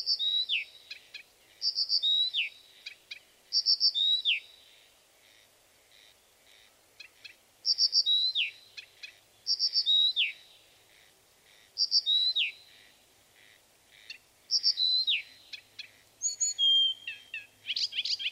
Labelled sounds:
Blyth's Reed Warbler (Acrocephalus dumetorum)
- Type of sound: song